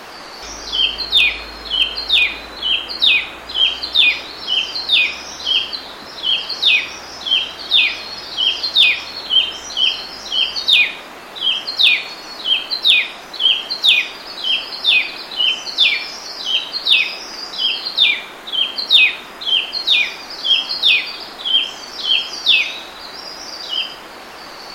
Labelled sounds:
Temminck's Babbler (Pellorneum pyrrogenys)
- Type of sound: call
- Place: Mount Kinabalu, Jalan Kinabalu, Sabah, Malaysia
- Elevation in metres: 1800
- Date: 2015-11-07 07:00